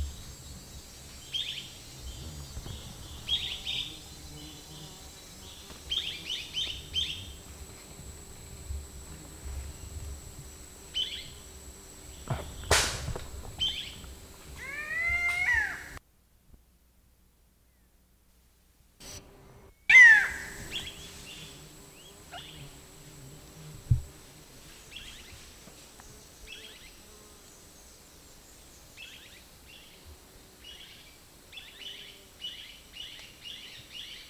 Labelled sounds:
Grey-headed Kite (Leptodon cayanensis)
- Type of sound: song